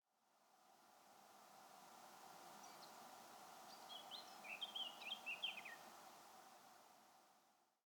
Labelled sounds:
Eurasian Blackcap (Sylvia atricapilla)
- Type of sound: nocturnal flight call
- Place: Panazol, Haute-Vienne, Nouvelle-Aquitaine, France
- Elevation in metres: 300
- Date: 2021-03-24 02:16